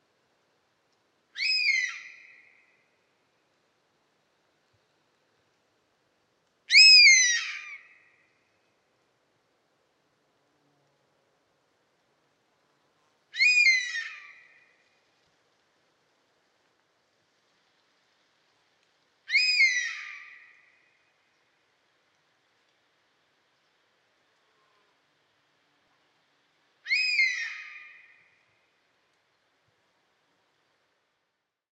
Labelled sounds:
European Honey Buzzard (Pernis apivorus)
- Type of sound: alarm call